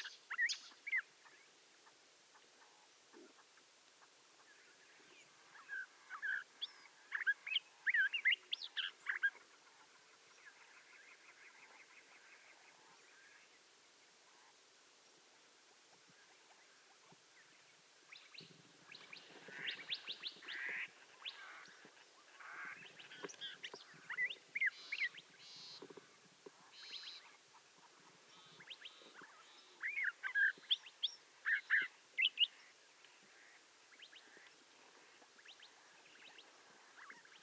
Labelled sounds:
Curve-billed Thrasher (Toxostoma curvirostre)